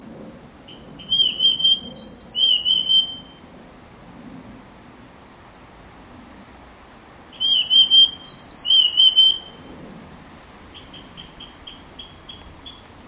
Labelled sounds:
White-breasted Wood Wren (Henicorhina leucosticta)
- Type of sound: song
- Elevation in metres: 700
- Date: 2013-03-06 11:00
- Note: Bird seen foraging low to ground up to 10' in deciduous trees. Overcast skies. Responded to playback of another song normally heard at my home a few miles away. Recorder: Sony PCM-M10 internal mics, Processing: High pass filtering, amplify to -1dB